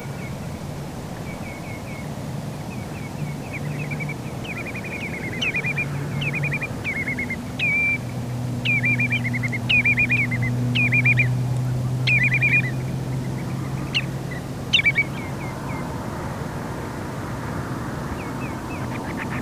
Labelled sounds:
Common Redshank (Tringa totanus)
- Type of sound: nocturnal flight call
- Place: Ireland (near Ballyvoge), Cork, County Cork, Ireland
- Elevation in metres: 50
- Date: 2021-08-24 02:30